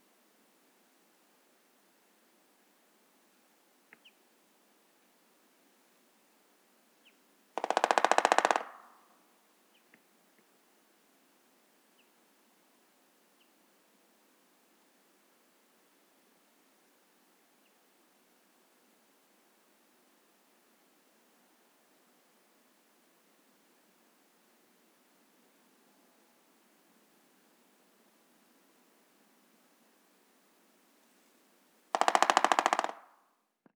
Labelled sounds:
Eurasian Three-toed Woodpecker (Picoides tridactylus)
- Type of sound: drumming